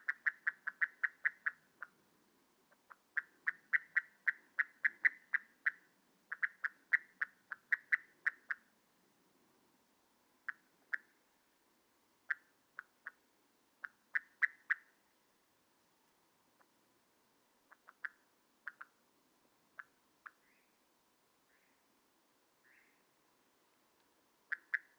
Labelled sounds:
European Nightjar (Caprimulgus europaeus)
- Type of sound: alarm call